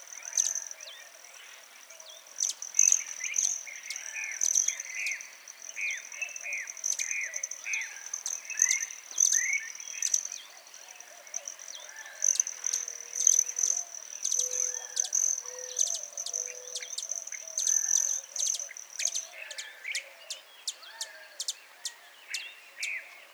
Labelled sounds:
Broad-tailed Hummingbird (Selasphorus platycercus)
- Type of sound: call